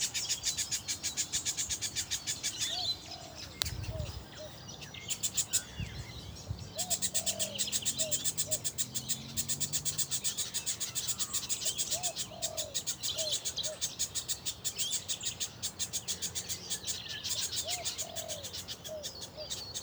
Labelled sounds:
Brown Honeyeater (Lichmera indistincta)
- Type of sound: call